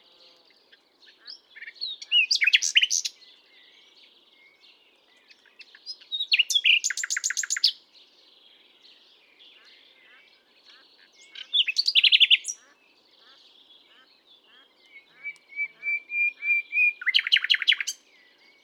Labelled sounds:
Common Nightingale (Luscinia megarhynchos)
- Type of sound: song